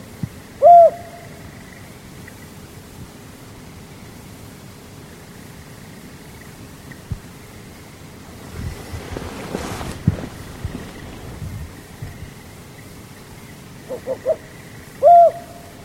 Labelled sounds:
Rufous-banded Owl (Strix albitarsis)
- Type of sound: song